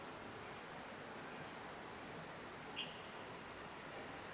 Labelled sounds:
Water Rail (Rallus aquaticus)
- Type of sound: nocturnal flight call
- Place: Valencia city, Comunidad Valenciana, Spain
- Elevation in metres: 10
- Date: 2020-03-21 22:49
- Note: Nocturnal recording in the city. Any suggestion? Thanks